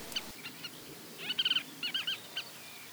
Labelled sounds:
Collared Pratincole (Glareola pratincola)
- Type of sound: call, flight call
- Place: Chassagne - Arles, Bouches-du-Rhône, Provence-Alpes-Côte d'Azur, France
- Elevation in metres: 0
- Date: 2023-05-14 12:30